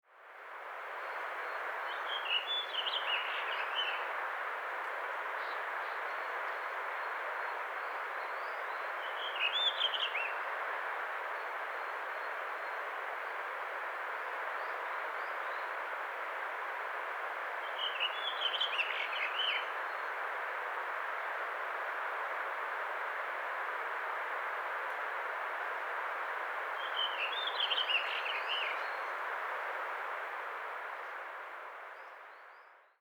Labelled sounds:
Common Rock Thrush (Monticola saxatilis)
- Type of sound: song
- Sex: male
- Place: Georges de la Restonica, Corsica, France
- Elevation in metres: 850
- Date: 2018-04-07 08:49